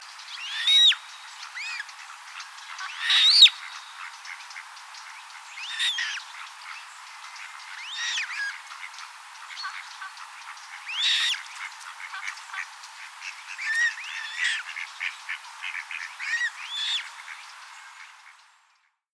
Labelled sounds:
Eurasian Coot (Fulica atra)
- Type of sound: call
- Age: juvenile
- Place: Elfenau, Bern, Switzerland
- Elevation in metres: 550
- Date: 2017-08-03 10:00